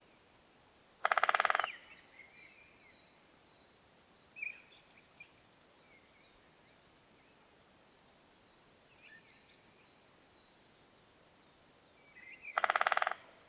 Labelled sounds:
Great Spotted Woodpecker (Dendrocopos major)
- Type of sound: drumming
- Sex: male
- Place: Stolowe Mts. National Park (near Kudowa-Zdrój), Kłodzko County, Lower Silesian Voivodeship, Poland
- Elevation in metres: 750
- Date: 2015-03-16 07:30